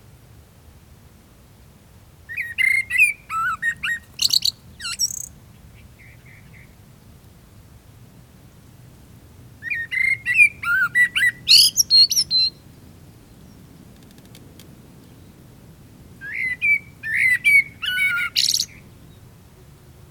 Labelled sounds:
Common Blackbird (Turdus merula)
- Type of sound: song